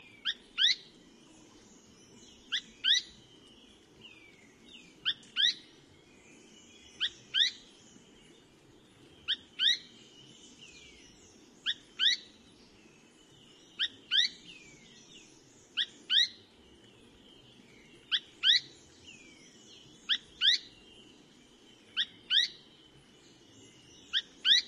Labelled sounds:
Azara's Spinetail (Synallaxis azarae)
- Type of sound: song
- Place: Reserva Rio Blanco, Aguas de Manizales, Manizales, Colombia
- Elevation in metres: 2600
- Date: 2016-11-24 16:00